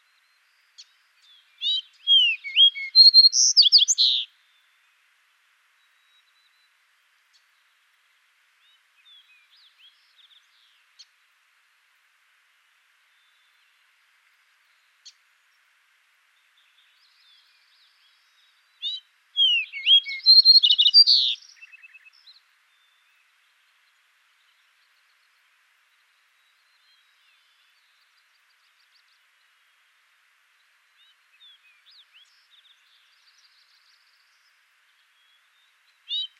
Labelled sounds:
Slate-colored Fox Sparrow (Passerella schistacea)
- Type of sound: song